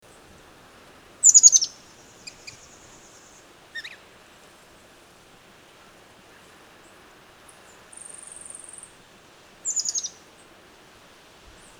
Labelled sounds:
Jamaican Elaenia (Myiopagis cotta)
- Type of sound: call
- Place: Silver Hill Gap, St. Andrew, Jamaica
- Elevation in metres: 1100
- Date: 2016-03-16 06:30
- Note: natural vocalization; calls from a bird foraging near a light at the edge of a clearing in disturbed montane forest, not long after dawn